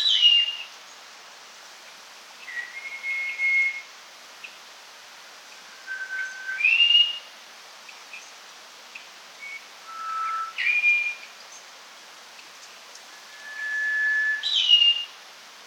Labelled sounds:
Bougainville Bush Warbler (Horornis haddeni)
- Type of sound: song